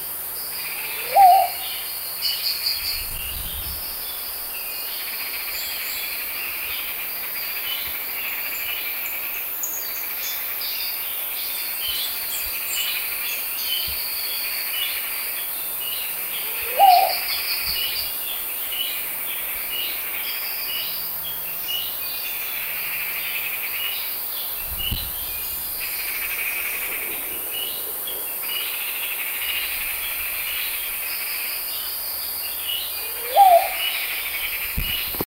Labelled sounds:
White-browed Owl (Athene superciliaris)
- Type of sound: call